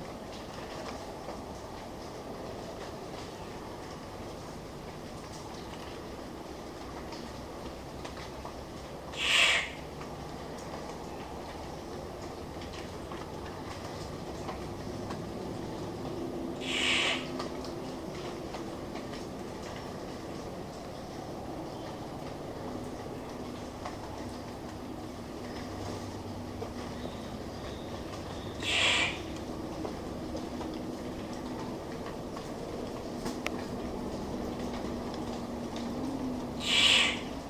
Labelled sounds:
Victoria's Riflebird (Ptiloris victoriae)
- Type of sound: call